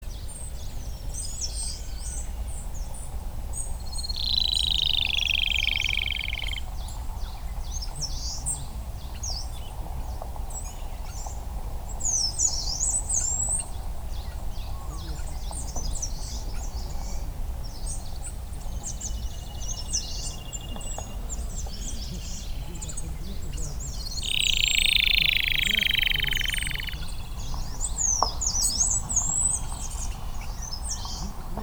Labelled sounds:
Rufous-tailed Robin (Larvivora sibilans)
- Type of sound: song
- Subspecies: sibilans
- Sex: male
- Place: Khasanskiy rayon, Primorskiy kray, Russian Federation
- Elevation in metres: 130
- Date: 2015-05-14 07:00